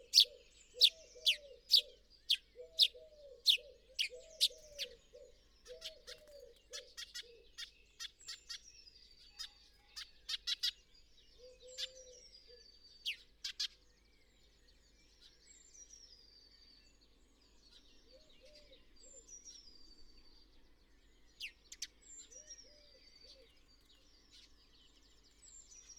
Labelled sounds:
House Sparrow (Passer domesticus)
- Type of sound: call